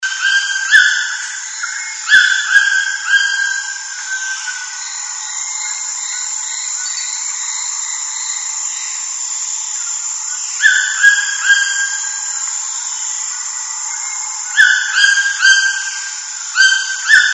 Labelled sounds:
White-throated Toucan (Ramphastos tucanus)
- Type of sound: song
- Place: Brazil Tapajos National Forest, Bacia 363, Santarém, PA, Brazil
- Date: 2011-01-24 07:57